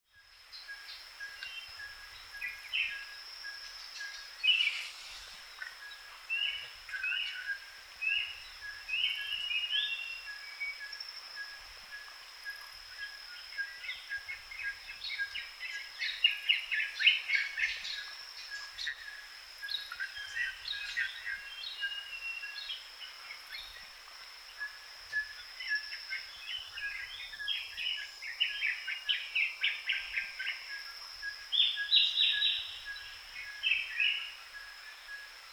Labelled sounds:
Red-tailed Greenbul (Criniger calurus)
- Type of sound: call, song
- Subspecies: emini
- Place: Buhoma, Bwindi Impenetrable Forest, Uganda
- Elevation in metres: 1500
- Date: 2015-03-01 10:43
- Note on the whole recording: See XC246249. Habitat: primary evergreen forest